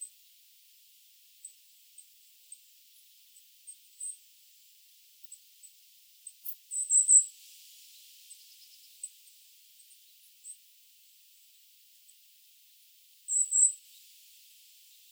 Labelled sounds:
Goldcrest (Regulus regulus)
- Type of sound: call